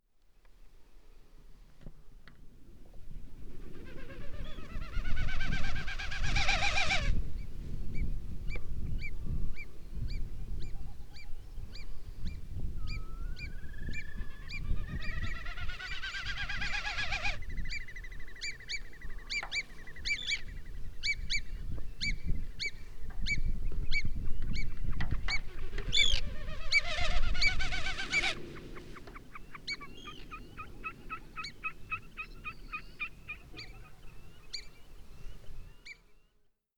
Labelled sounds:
Wilson's Snipe (Gallinago delicata)
- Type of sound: song
- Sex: male
- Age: adult
- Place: "the Fen", near Churchill Northern Studies Centre, Manitoba, Canada
- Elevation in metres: 30
- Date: 2010-06-20 09:23
- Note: Birds in flight on breeding grounds